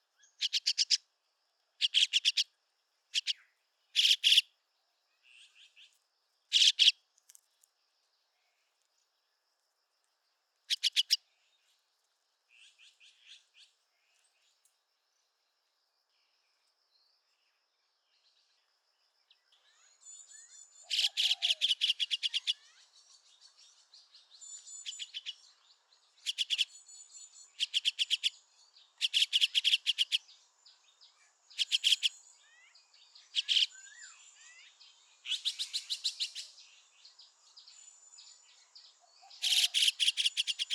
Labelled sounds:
White-shouldered Starling (Sturnia sinensis)
- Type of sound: call